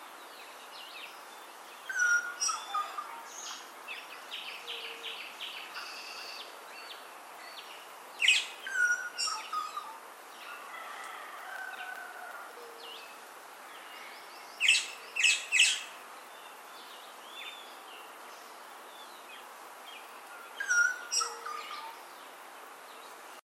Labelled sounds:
Yellow-rumped Cacique (Cacicus cela)